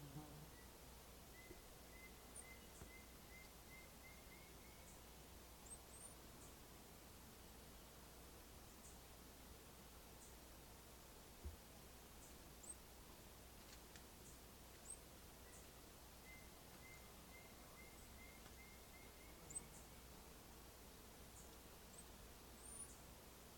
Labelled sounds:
Grey-browed Brushfinch (Arremon assimilis)